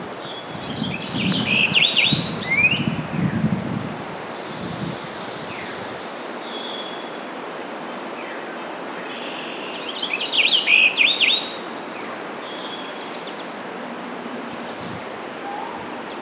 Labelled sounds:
Purple Finch (Haemorhous purpureus)
- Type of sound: song
- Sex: male
- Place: Desert Pond Road, Mount Vernon, Kennebec County, Maine, United States
- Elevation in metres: 80
- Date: 2019-07-02 16:51
- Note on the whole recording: Recorded at a range of about 7 meters. Seen shortly after I recorded it. Equipment: Sony PCM-M10 and a Sennheiser ME67. Edits: trimmed and normalized to -3 dB